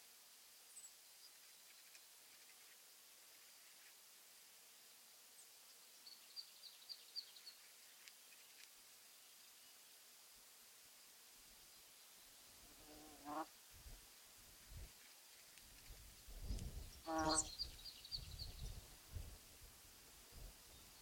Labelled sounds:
Semicollared Flycatcher (Ficedula semitorquata)
- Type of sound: song